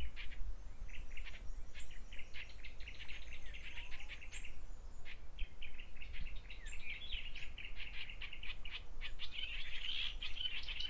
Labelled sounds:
Cape Batis (Batis capensis)